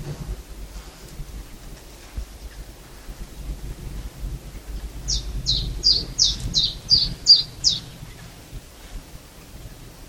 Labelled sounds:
Common Chiffchaff (Phylloscopus collybita)
- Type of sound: song